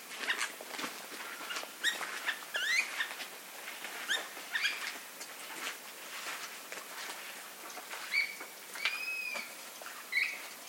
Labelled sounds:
Nutting's Flycatcher (Myiarchus nuttingi)
- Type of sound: call
- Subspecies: inquietus
- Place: Cañón Cieneguilla, Alamos, Sonora, Mexico
- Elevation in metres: 550
- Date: 2015-12-20 07:15
- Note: Same individual as XC302599, background Dusky-capped Flycatcher same as XC302598. Nice area of Tropical deciduous forest. High pass filter ran and amplified